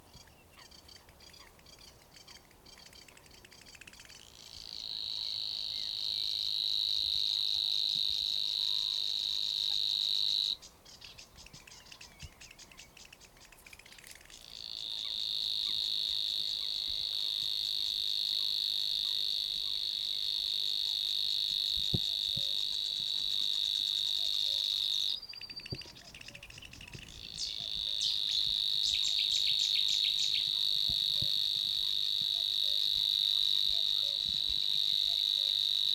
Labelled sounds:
Savi's Warbler (Locustella luscinioides)
- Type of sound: song
- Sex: male
- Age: adult
- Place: Arrondissement de Lorient (near Plouhinec), Morbihan, Bretagne, France
- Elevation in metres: 0
- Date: 2022-04-19 21:32